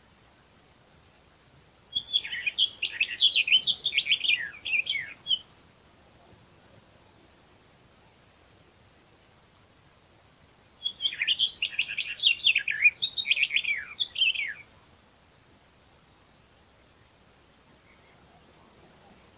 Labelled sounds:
Barred Warbler (Curruca nisoria)
- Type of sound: song